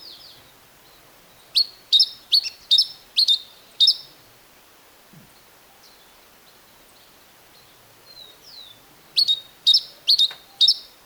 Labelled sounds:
Grey-hooded Sierra Finch (Phrygilus gayi)
- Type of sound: song